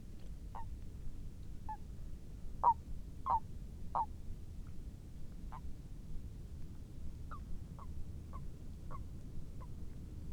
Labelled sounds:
Common Toad (Bufo bufo)
- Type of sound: advertisement call